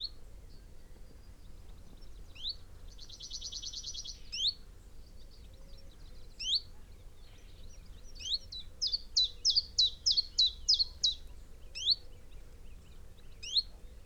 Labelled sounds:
Common Chiffchaff (Phylloscopus collybita)
- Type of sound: call, song
- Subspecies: collybita
- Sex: female, male
- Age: adult
- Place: Ryedale District (near Helperthorpe), North Yorkshire, England, United Kingdom
- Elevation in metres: 80
- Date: 2022-07-17 06:03
- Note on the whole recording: Chiffchaff song ... call ... xlr SASS on tripod to Zoom H5 ... male singing in tree almost directly above nest site ... female calling when visiting nest site on food runs ... not edited ... background noise